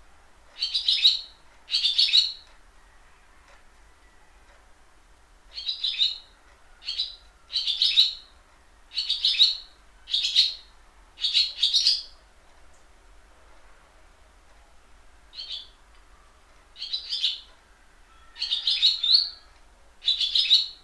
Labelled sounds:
Barn Swallow (Hirundo rustica)